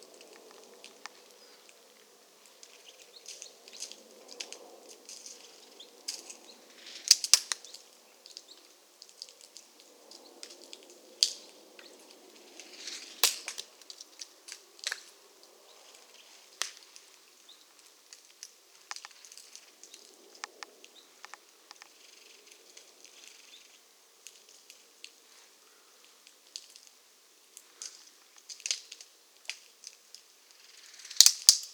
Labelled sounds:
Red Crossbill (Loxia curvirostra)